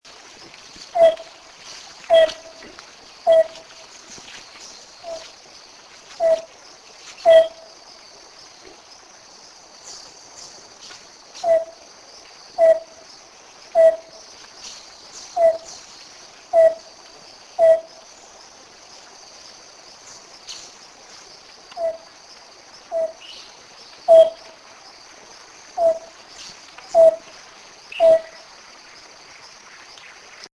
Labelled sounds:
Amazonian Antpitta (Hylopezus berlepschi)
- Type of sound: song
- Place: Rio Madre de Dios, Atalaya Area, Peru
- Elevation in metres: 500
- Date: 2011-11-06